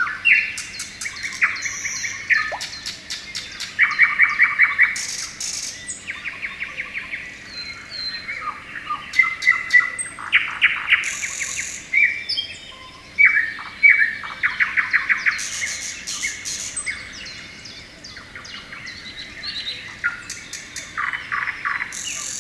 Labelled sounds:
Thrush Nightingale (Luscinia luscinia)
- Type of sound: song